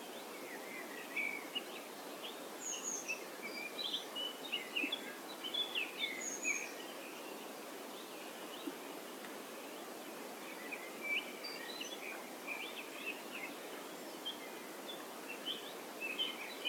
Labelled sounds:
Eurasian Blue Tit (Cyanistes caeruleus)